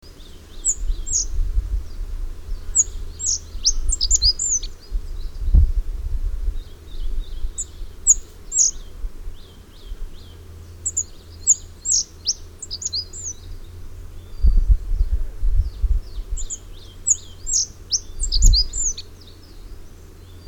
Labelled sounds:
Godlewski's Bunting (Emberiza godlewskii)
- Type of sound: song
- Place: Xialongmen National Forest Reserve, Beijing, China